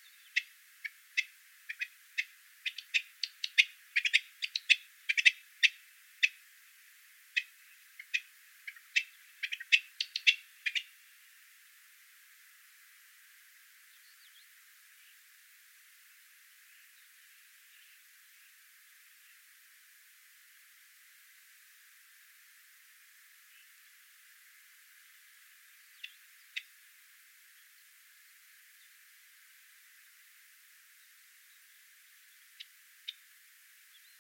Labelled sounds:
Rock Partridge (Alectoris graeca)
- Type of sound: song